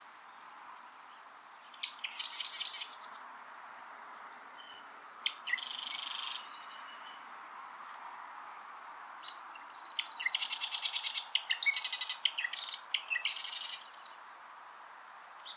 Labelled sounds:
Marsh Wren (Cistothorus palustris)
- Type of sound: song
- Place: Willowbrook, Okanagan-Similkameen, British Columbia, Canada
- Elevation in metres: 320
- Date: 2022-07-20 07:50